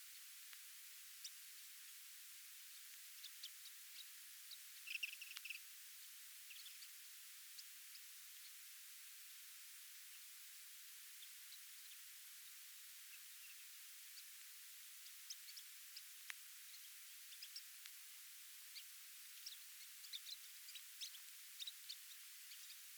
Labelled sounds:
Sanderling (Calidris alba)
- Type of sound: alarm call, call, flight call
- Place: Plouharnel, Morbihan, Bretagne, France
- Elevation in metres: 0
- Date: 2019-11-01 15:00
- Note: I'm on the shore at low tide, about 30 sanderlings forages on the beach in front of me, at less than 15 meters. They feed and fly away as the tide is rising. We heard social calls, alarm calls and fight calls